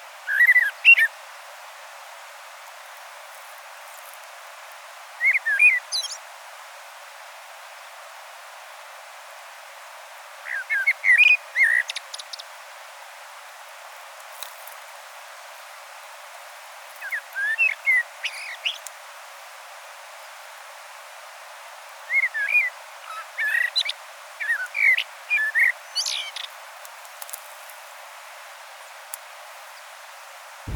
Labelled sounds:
Common Blackbird (Turdus merula)
- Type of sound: song